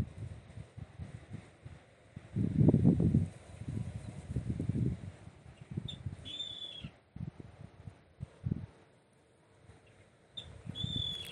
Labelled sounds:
Water Rail (Rallus aquaticus)